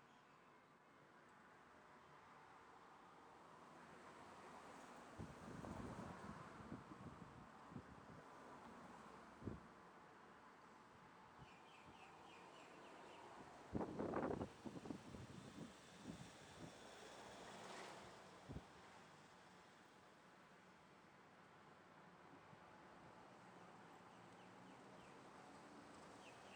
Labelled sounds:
Common Myna (Acridotheres tristis)
- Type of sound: song